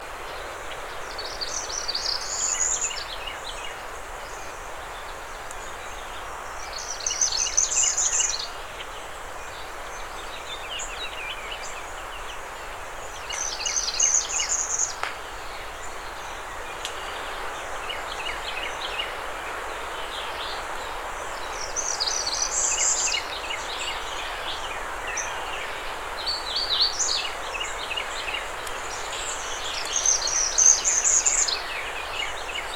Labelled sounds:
Northern Parula (Setophaga americana)
- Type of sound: song
- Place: High Island, TX, United States
- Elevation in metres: 0
- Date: 1999-04-08 07:00
- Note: ID certainty 90%. (Archiv. tape 74 side A track 21 seq. A)